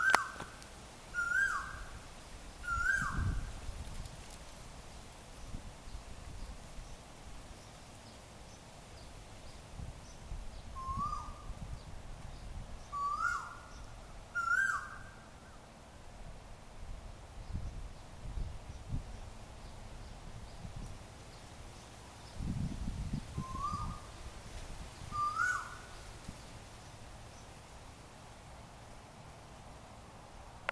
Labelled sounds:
Asian Koel (Eudynamys scolopaceus)
- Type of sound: call
- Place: Mantanani Island Sabah, Malaysia
- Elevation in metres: 0
- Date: 2016-03-20 06:30